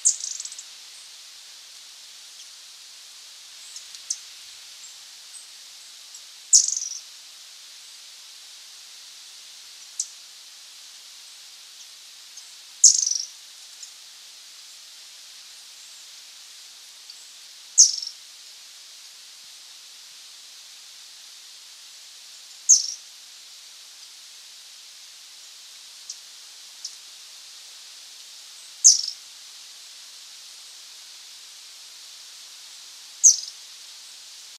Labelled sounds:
Cinnamon Flycatcher (Pyrrhomyias cinnamomeus)